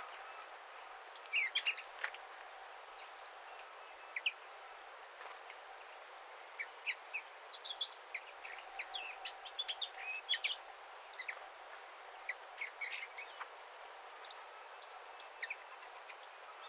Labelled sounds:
Common Linnet (Linaria cannabina)
- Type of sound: song